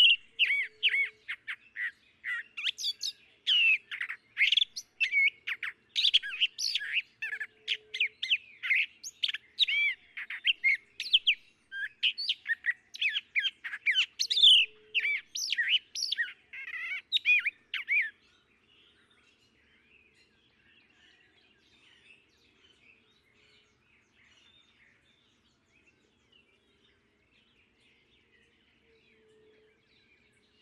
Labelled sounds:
Long-billed Thrasher (Toxostoma longirostre)
- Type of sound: song